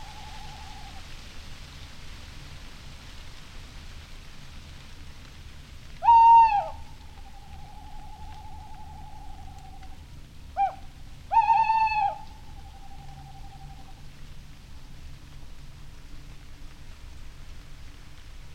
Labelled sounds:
Tawny Owl (Strix aluco)
- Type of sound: call